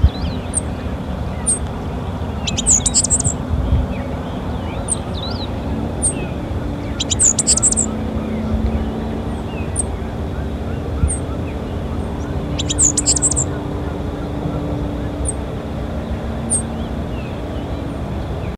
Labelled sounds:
Black-masked Finch (Coryphaspiza melanotis)
- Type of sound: song